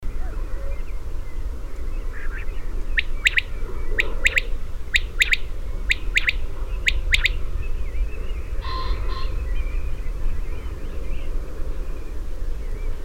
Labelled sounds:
Common Quail (Coturnix coturnix)
- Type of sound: call
- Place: Ryedale District (near Helperthorpe), North Yorkshire, England, United Kingdom
- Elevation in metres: 100
- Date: 2010-06-10 04:38
- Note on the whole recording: Common quail singing ... parabolic